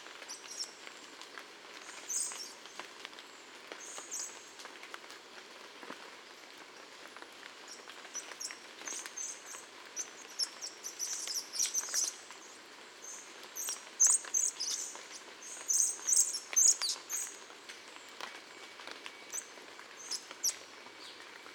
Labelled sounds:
Yellow-billed Lorikeet (Neopsittacus musschenbroekii)
- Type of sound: call